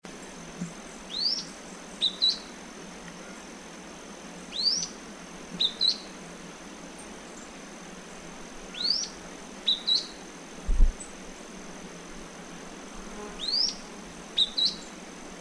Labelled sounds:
Grey-bellied Spinetail (Synallaxis cinerascens)
- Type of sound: song
- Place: Ijuí, Rio Grande do Sul, Brazil
- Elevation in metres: 320
- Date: 2011-03-29 09:30